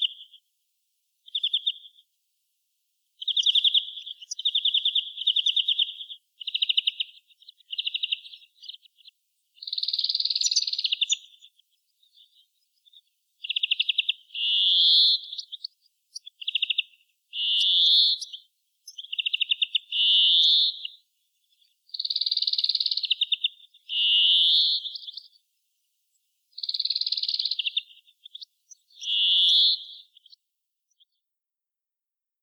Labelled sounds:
European Greenfinch (Chloris chloris)
- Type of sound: song